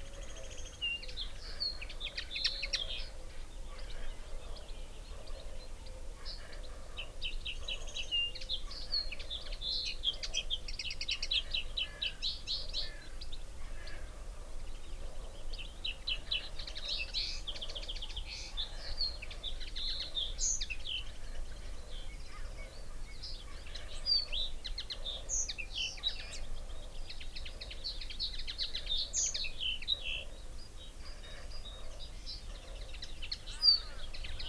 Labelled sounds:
Common Linnet (Linaria cannabina)
- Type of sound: song